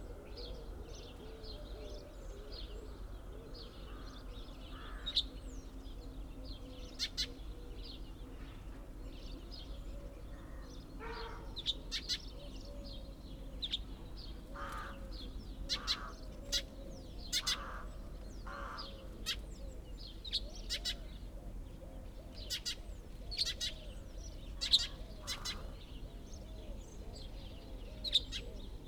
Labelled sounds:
Eurasian Tree Sparrow (Passer montanus)
- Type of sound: call